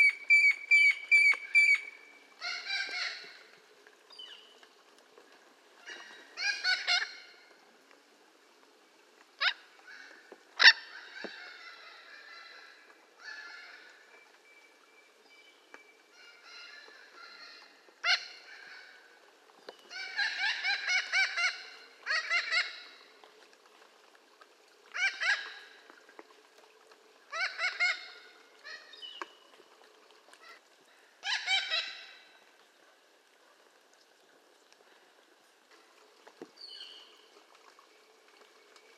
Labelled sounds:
Thick-billed Parrot (Rhynchopsitta pachyrhyncha)
- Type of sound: call